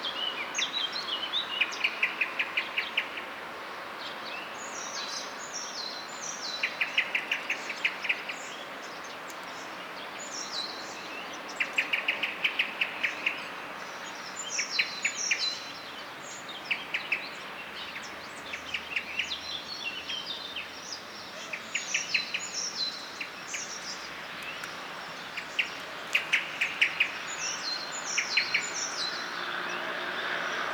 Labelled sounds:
Common Blackbird (Turdus merula)
- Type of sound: call